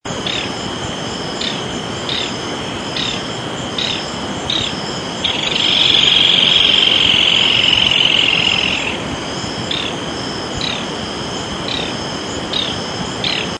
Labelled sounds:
Rufous-sided Crake (Laterallus melanophaius)
- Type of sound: call, song
- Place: Mata de Aldeia, Camaragibe, Pernambuco, Brazil
- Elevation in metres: 30
- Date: 2004-10-09 15:40
- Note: humid area near edge of forest